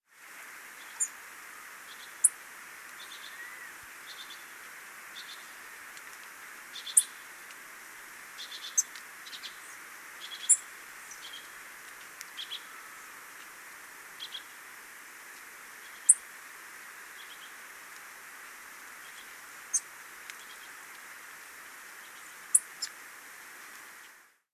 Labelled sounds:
Rust-and-yellow Tanager (Thlypopsis ruficeps)
- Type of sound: call
- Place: Apaya-Andamarca road, Junín, Peru
- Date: 2008-08-05 16:30
- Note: ID certainty 100%. (Archiv. tape 537 side A track 157 seq. B)